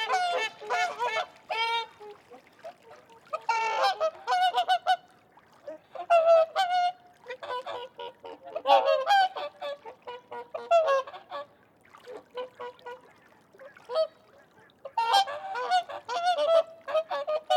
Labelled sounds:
Whooper Swan (Cygnus cygnus)
- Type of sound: call